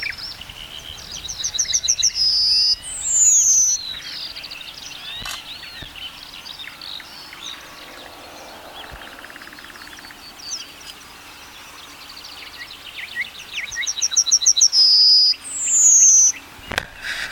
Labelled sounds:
Yellowhammer (Emberiza citrinella)
- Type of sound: song
- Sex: male
- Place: Aĺšany, Stolinski rajon, Brest Region, Belarus
- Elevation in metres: 130
- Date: 2019-05-19 12:40
- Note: from Aĺšany Area, coordinates are NOT the exact location!